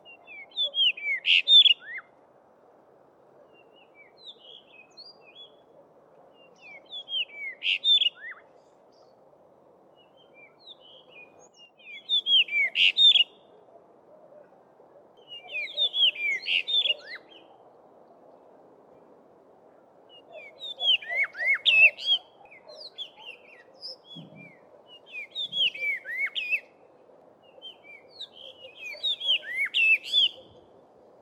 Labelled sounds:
Cape Rock Thrush (Monticola rupestris)
- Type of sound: song
- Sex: female
- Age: adult
- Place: Makana Local Municipality (near Grahamstown), Western District, Eastern Cape, South Africa
- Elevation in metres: 600
- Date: 2020-12-03 17:00
- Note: Female bird seen singing from a powerline in a suburban garden in the late afternoon in early summer. Soon after this recording, the male flew in and displayed and then they copulated